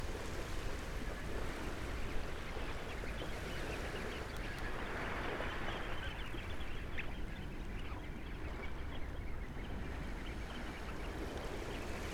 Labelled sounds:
Sanderling (Calidris alba)
- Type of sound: call
- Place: Amble, Northumberland, England, United Kingdom
- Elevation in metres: 0
- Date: 2016-11-15 08:15
- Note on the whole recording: Sanderling calls ... not filtered ... parabolic ... background noise